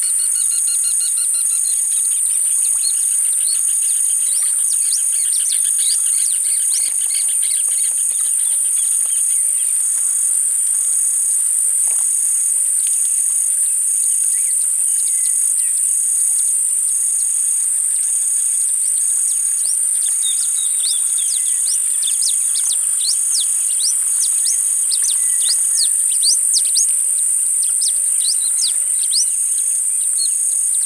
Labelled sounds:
Long-tailed Reed Finch (Donacospiza albifrons)
- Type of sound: song
- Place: Wet pasture north of Trinidad, Beni dept., Bolivia
- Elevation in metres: 150
- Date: 2012-09-06 09:00
- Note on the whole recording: Response to playback from the same individual as in XC110421. Perched up about 1-1.5m in marsh dominated by Heliconia-like plants and some Papyrus-like rushes. Playback was from XC cuts from Uruguay, which only brought mild response